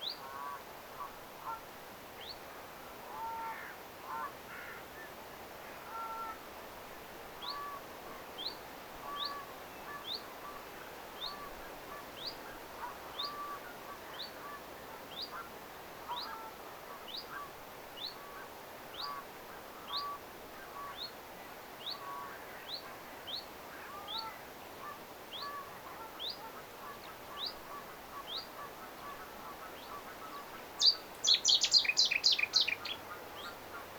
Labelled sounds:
Cetti's Warbler (Cettia cetti)